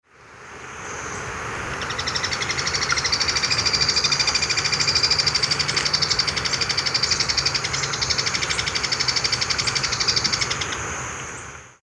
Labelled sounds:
Buff-fronted Foliage-gleaner (Dendroma rufa)
- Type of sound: (long) song
- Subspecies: riveti
- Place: Pichincha: Mindo area, Ecuador
- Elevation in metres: 1500
- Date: 1997-05-28 15:30